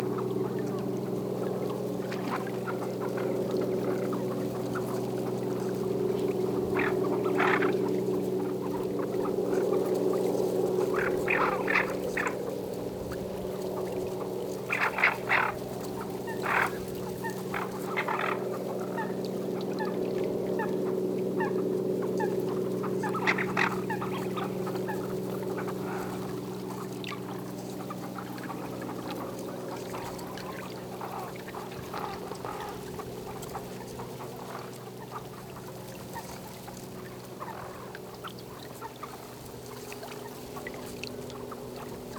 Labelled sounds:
Tufted Duck (Aythya fuligula)
- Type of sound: call
- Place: Rheindelta - Hafen Gaißau, Vorarlberg, Austria
- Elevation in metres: 400
- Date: 2021-02-14 13:40